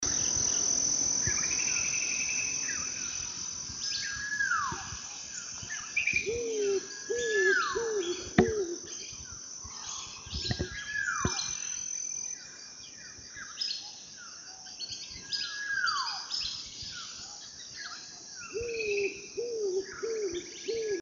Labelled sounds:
Pink-headed Imperial Pigeon (Ducula rosacea)
- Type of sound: song
- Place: Lermatang Road, Yamdena, Tanimbar Islands, Maluku, Indonesia
- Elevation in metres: 10
- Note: this sounds like XC69308 - Pink-headed Imperial Pigeon by Frank Lambert on East Timor